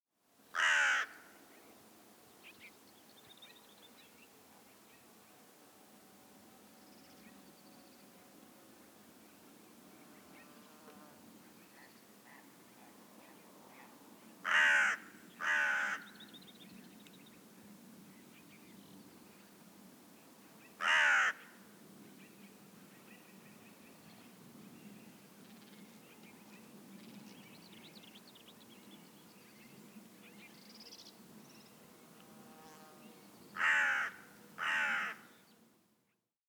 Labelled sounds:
Hooded Crow (Corvus cornix)
- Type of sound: call
- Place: Ziarat, Golestan Province, Iran
- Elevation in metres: 2400
- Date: 2022-04-27 09:30